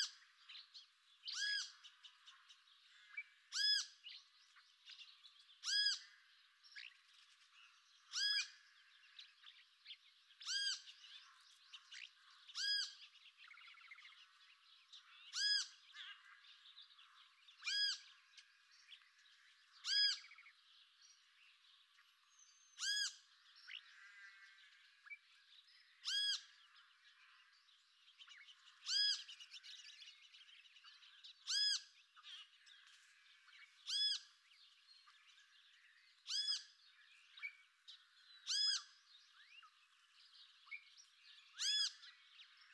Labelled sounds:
Great Kiskadee (Pitangus sulphuratus)
- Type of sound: call